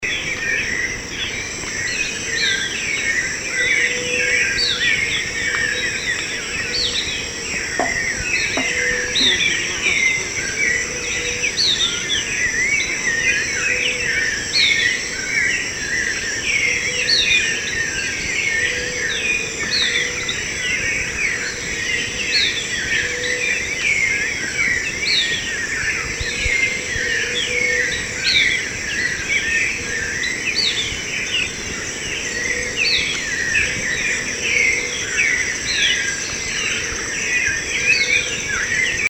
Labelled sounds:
Grey-breasted Flycatcher (Lathrotriccus griseipectus)
- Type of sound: dawn song
- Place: Manabí: Río Ayampe, Ecuador
- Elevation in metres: 50
- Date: 1992-03-04 06:25